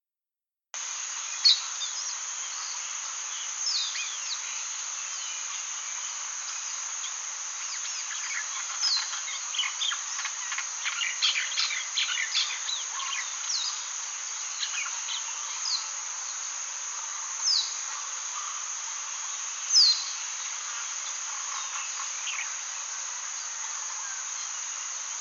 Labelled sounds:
Common Myna (Acridotheres tristis)
- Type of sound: call
- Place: Hanalei NWR, Kauai County, Hawaii, United States
- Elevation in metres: 10
- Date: 2019-10-09 13:06